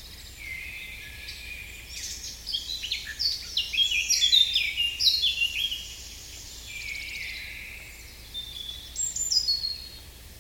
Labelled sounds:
Eurasian Blackcap (Sylvia atricapilla)
- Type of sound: song